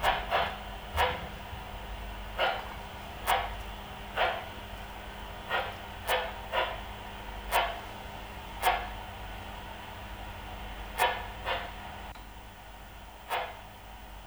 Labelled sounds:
Bei-Bienko's Bush-cricket (Yersinella beybienkoi)
- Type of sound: calling song